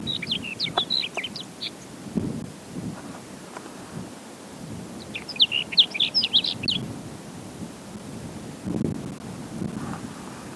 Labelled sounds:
Bell's Sparrow (Artemisiospiza belli)
- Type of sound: song
- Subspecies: canescens
- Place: Mesquite wash, Ave. D, Los Angeles County, California, United States
- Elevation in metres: 700
- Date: 2021-01-16 15:58
- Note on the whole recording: Bell's sparrow canescens recorded in a wash with mesquite, Joshua trees, atriplex, and great basin sage. Recorded in moderately windy conditions. RFI from a cell phone is also audible. Equipment: Sony PCM-M10 and a Sennheiser ME67. Edits: trimmed and normalized to -3 dB